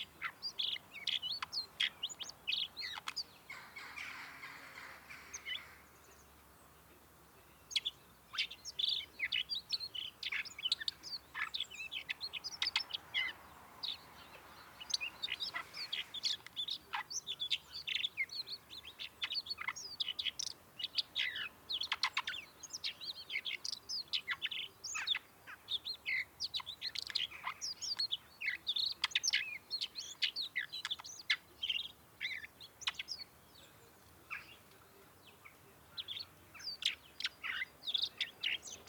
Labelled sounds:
Alpine Accentor (Prunella collaris)
- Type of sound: subsong